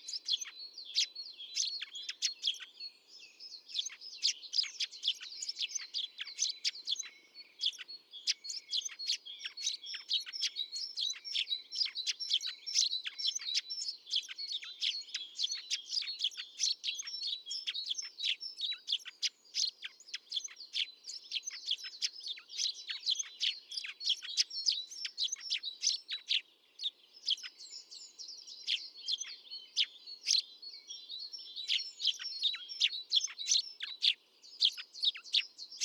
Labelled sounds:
Eurasian Tree Sparrow (Passer montanus)
- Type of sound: song